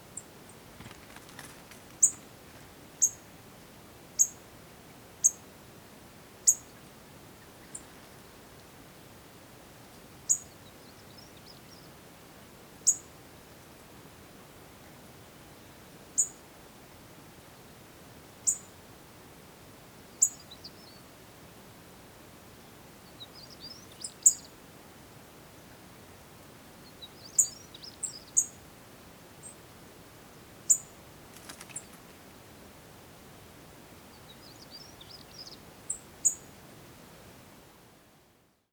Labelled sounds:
Hawfinch (Coccothraustes coccothraustes)
- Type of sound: call
- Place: Tanoeiro, Castro Marim, Faro, Portugal
- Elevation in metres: 80
- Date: 2020-02-17 18:09
- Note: Recorder left to record in the garden. Recorder: Zoom H1n. Windscreen: Zoom WSU-1 Editing: Audacity (High-pass filter 250Hz/6dB, normalized to -3dB)